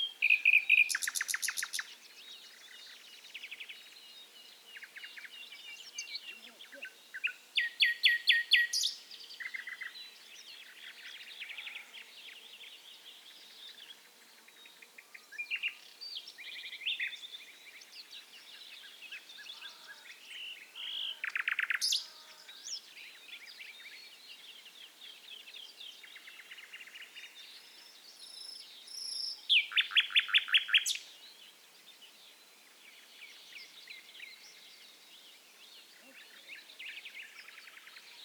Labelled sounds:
Common Nightingale (Luscinia megarhynchos)
- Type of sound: song